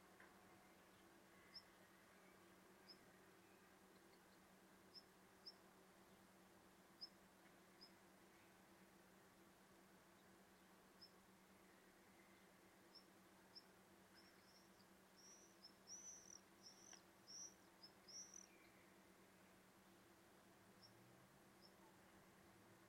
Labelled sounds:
Black Redstart (Phoenicurus ochruros)